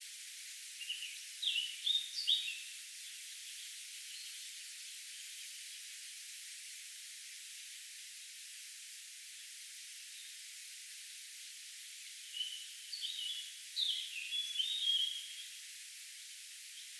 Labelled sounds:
Eurasian Blackcap (Sylvia atricapilla)
- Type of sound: song
- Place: Near Neuburg an d. Donau, Germany
- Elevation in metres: 370
- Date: 2015-05-08 20:00
- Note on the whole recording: in mixed forest >>10 km south of 'Neuburg/Donau Bavaria Germany'<< sound was trapped ...."Vielen Dank an Hr. Maximilian R., der meinen recorder Vorort brachte!" -- "Fringilla coelebs: alarm call"